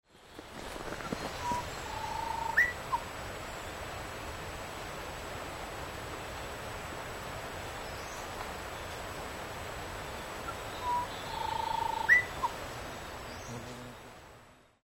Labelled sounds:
Rufous-and-white Wren (Thryophilus rufalbus)
- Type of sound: song
- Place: Honduras Zona de Amortiguamiento, PN Pico Bonito, Sector Sur, Yoro, Honduras
- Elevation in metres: 900
- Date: 2012-06-10 08:30